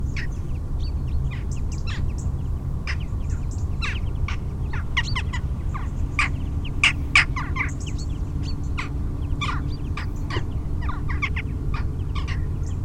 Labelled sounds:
Western Jackdaw (Coloeus monedula)
- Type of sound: flight call
- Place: Carolles, Manche, Normandie, France
- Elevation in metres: 50
- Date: 2021-10-12 10:30